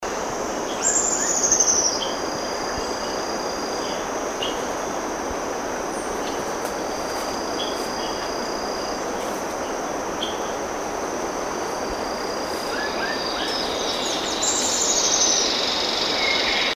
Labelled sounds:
Ornate Stipplethroat (Epinecrophylla ornata)
- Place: Cock-of-the-Rock Lodge, San Pedro, Pilcopata Road, Dpto. Cusco, Peru
- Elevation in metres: 1480
- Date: 2008-07-30 00:00